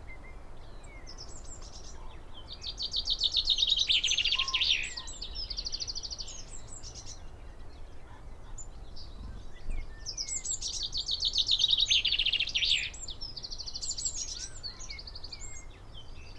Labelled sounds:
Common Chaffinch (Fringilla coelebs)
- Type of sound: song